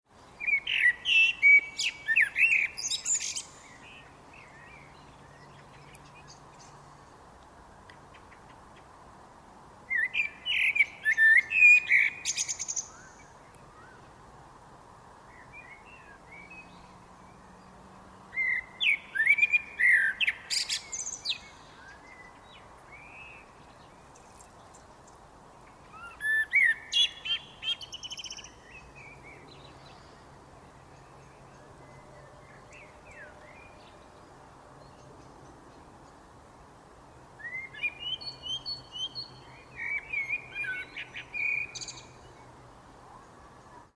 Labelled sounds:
Common Blackbird (Turdus merula)
- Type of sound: song
- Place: Handschuhsheimer Feld, (near Heidelberg), Baden-Württemberg, Germany
- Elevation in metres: 110
- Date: 2019-05-22 19:51